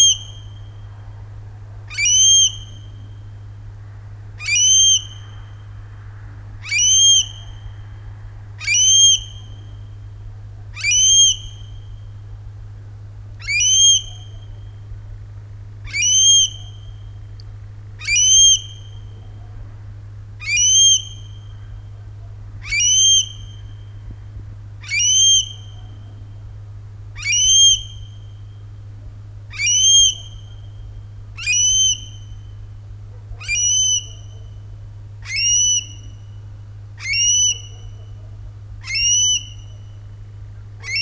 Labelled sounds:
Eurasian Stone-curlew (Burhinus oedicnemus)
- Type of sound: call